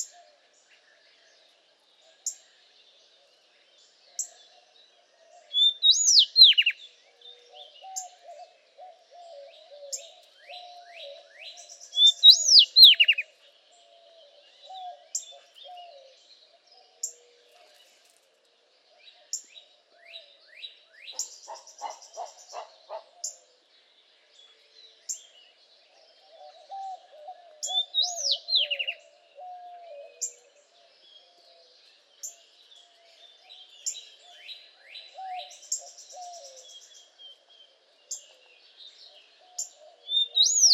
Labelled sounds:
Happy Wren (Pheugopedius felix)
- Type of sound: song